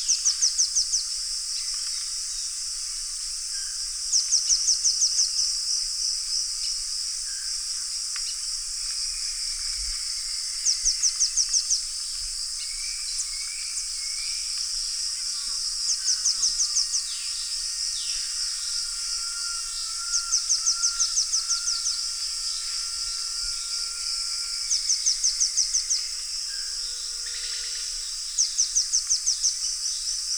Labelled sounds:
Inambari Gnatcatcher (Polioptila attenboroughi)